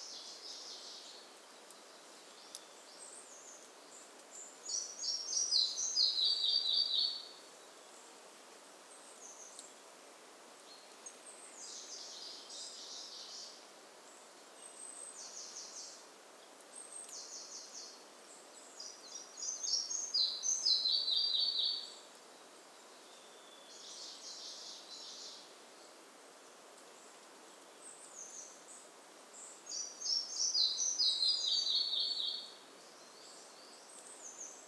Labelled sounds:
Red-breasted Flycatcher (Ficedula parva)
- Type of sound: song